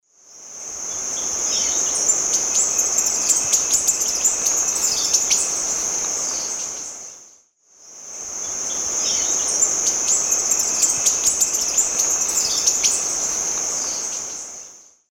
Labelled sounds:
White-winged Tanager (Piranga leucoptera)
- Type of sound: call, flight song
- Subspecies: ardens
- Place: Pichincha: Mindo area, Ecuador
- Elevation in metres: 1400